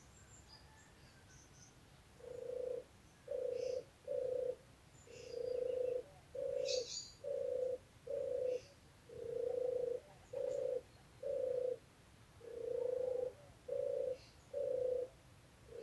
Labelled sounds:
European Turtle Dove (Streptopelia turtur)
- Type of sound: song
- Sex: male
- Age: adult
- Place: Vega de Granada (near Güejar Sierra), Granada, Andalucía, Spain
- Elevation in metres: 1000
- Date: 2020-07-22 08:30